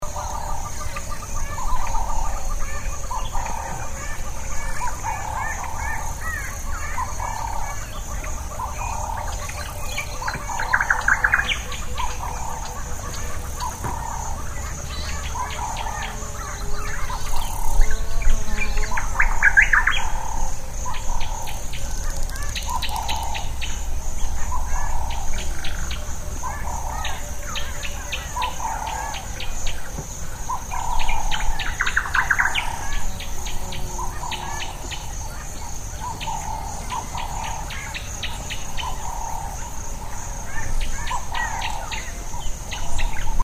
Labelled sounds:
Yellow-bellied Greenbul (Chlorocichla flaviventris)
- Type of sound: call
- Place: South Luangwa National Park Lodge, Zambia
- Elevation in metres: 520
- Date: 2007-05-02 06:00